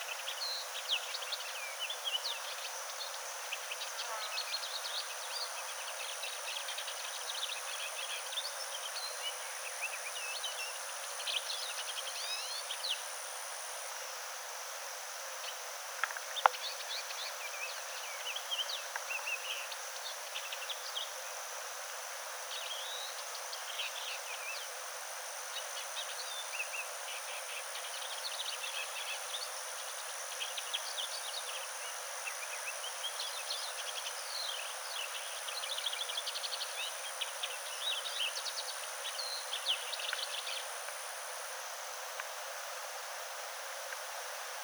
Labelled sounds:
Black-headed Siskin (Spinus notatus)